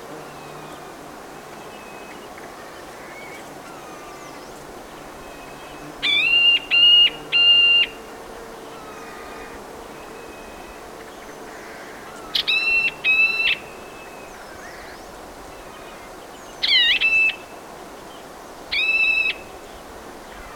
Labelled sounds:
Siberian Nuthatch (Sitta arctica)